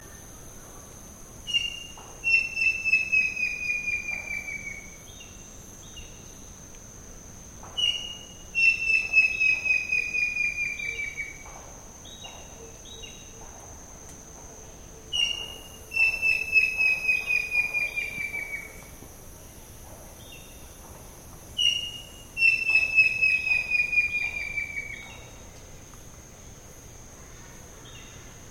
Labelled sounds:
Blue-breasted Kingfisher (Halcyon malimbica)
- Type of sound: song
- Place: Mawokota (near Mpambire), Mpigi, Central Region, Uganda
- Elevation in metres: 1200
- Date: 2014-12-07 10:00